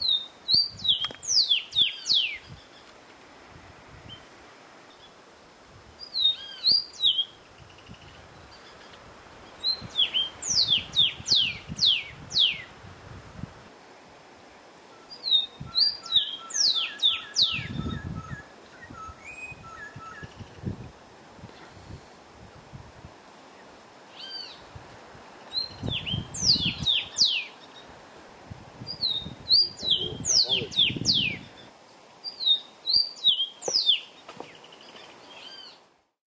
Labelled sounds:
Vermilion Cardinal (Cardinalis phoeniceus)